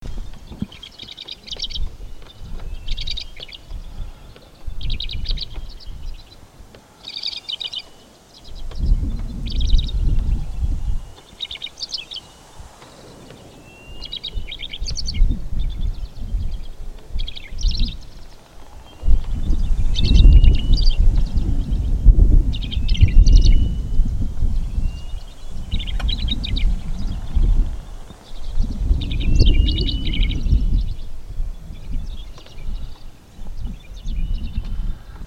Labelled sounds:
Melodious Lark (Mirafra cheniana)
- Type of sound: call, imitation, song
- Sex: male
- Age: adult
- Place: Welgevonden, DWD gravel road, Bloemfontein, Free State, South Africa
- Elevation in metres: 1500
- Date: 2020-11-01 08:30